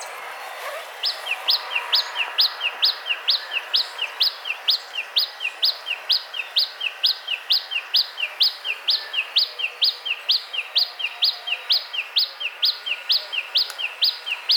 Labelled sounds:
Common Tailorbird (Orthotomus sutorius)
- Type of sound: call